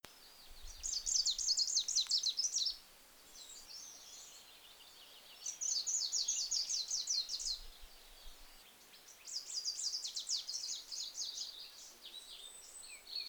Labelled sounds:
Greenish Warbler (Phylloscopus trochiloides)
- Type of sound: song
- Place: Malön, Kungsbacka Municipality, Hallands län, Sweden
- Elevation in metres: 5
- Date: 2020-05-30 10:30